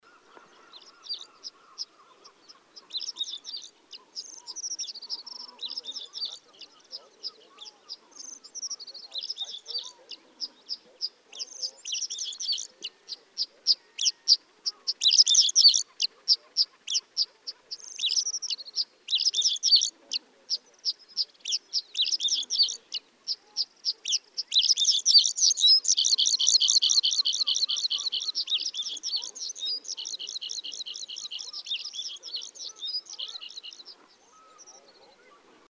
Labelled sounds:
Blyth's Pipit (Anthus godlewskii)
- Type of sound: song flight
- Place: Bayankhongorijn Khukh Nuur, Mongolia
- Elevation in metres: 3100
- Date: 2013-06-04 07:59